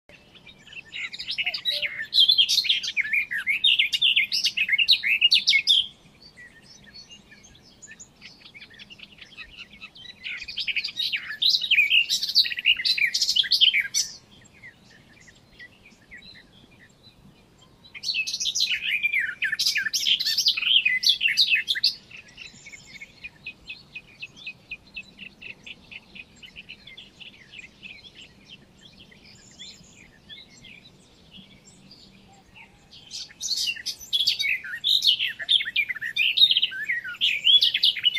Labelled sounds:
Garden Warbler (Sylvia borin)
- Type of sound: song
- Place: Dahme-Spreewald (near Heidesee), Brandenburg, Germany
- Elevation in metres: 40
- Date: 2015-06-02 05:30